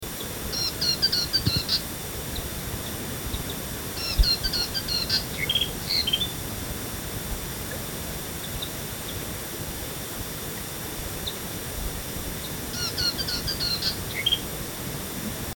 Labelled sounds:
Rufous-tailed Fantail (Rhipidura phoenicura)
- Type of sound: call
- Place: Gede Pangrango National Park, West Java Province, Java, Indonesia
- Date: 1994-09-13